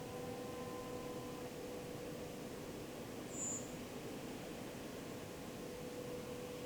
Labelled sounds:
Redwing (Turdus iliacus)
- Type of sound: nocturnal flight call
- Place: Moeskroen, Henegouwen, Waals Gewest, Belgium
- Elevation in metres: 30
- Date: 2020-04-25 03:52